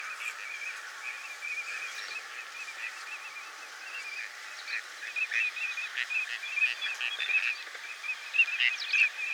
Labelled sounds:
Gadwall (Mareca strepera)
- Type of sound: flight call
- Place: Saulgé, Vienne, Aquitaine-Limousin-Poitou-Charentes, France
- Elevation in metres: 130
- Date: 2021-01-17 09:00